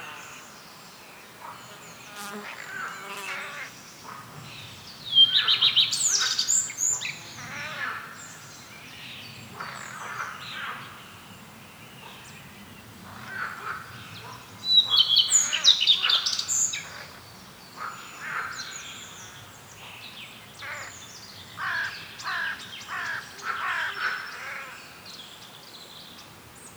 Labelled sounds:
Common Redstart (Phoenicurus phoenicurus)
- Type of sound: song